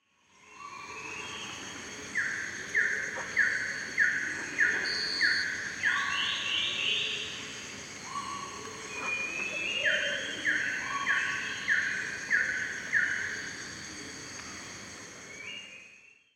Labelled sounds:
Pied Cuckooshrike (Coracina bicolor)
- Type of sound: call
- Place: Sulawesi: Tangkoko lowlands, Indonesia
- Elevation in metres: 30
- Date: 2018-05-04 10:00